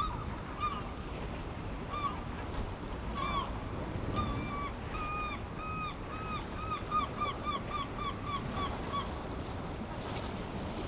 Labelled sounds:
European Herring Gull (Larus argentatus)